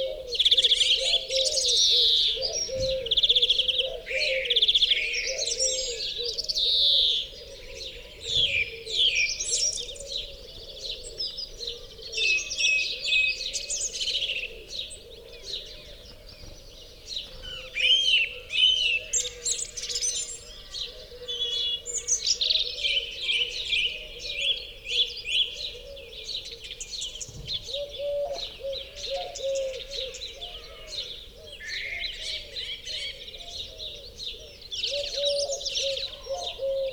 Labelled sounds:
European Greenfinch (Chloris chloris)
- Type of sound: call